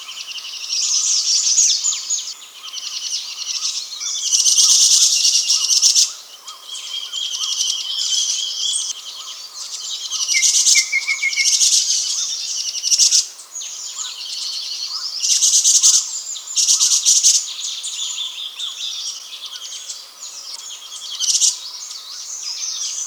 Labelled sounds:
Yunnan Fulvetta (Alcippe fratercula)
- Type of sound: call
- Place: Ban Luang, Chom Thong District, Chiang Mai, Thailand
- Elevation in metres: 1600
- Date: 1986-01-26 07:30
- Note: Small flock in lower storey of forest along Mae Chaem Road